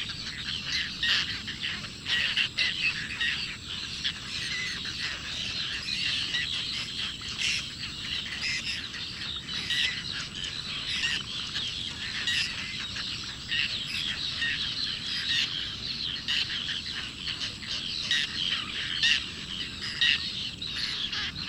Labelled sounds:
Whiskered Tern (Chlidonias hybrida)